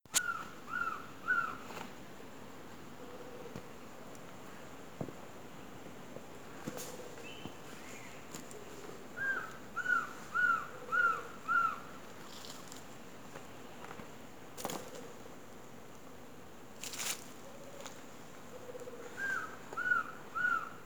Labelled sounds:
Black-throated Trogon (Trogon rufus)
- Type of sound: song
- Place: PP. Teyú Cuaré, Argentina
- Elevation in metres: 220
- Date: 2017-03-18 16:30